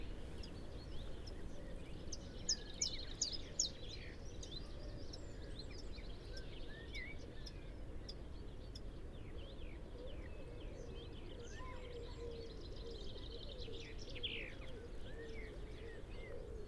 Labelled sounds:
Common Chiffchaff (Phylloscopus collybita)
- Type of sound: call, song
- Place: Ryedale District (near Helperthorpe), North Yorkshire, England, United Kingdom
- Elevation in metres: 80
- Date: 2017-04-12 06:42
- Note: Chiffchaff song ... call ... not filtered ... parabolic ... background noise ... recorded close to nest site